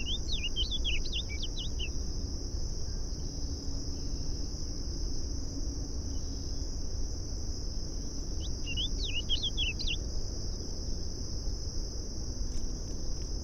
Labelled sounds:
Grey-crowned Yellowthroat (Geothlypis poliocephala)
- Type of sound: song